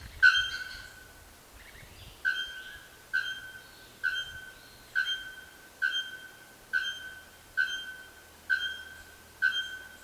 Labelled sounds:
Bare-throated Bellbird (Procnias nudicollis)
- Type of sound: song
- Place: Parque Nacional da Serra do Itajaí, Botuverá, Santa Catarina, Brazil
- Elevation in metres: 340
- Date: 2013-09-26 11:18